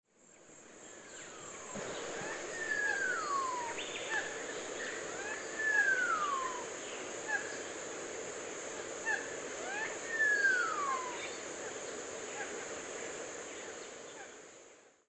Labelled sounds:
Mao (Gymnomyza samoensis)
- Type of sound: call, song
- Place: Upolu, Vaisigano Valley, Afiamalu area, Western Samoa
- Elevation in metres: 700
- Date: 2012-07-18 08:54
- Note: Neighbours of XC 110558. Juvenile calls and adult bird singing. Equipment used: Telinga pro7 Stereo Dat Mic, Sound Devices 702